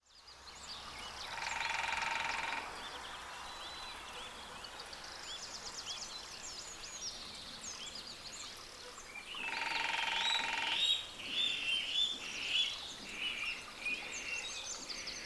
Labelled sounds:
Lesser Spotted Woodpecker (Dryobates minor)
- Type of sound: drumming
- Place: La Ramajería (near Barruecopardo), Salamanca, Castile and León, Spain
- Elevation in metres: 700
- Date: 2023-03-14 07:45
- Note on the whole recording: In a Populus sp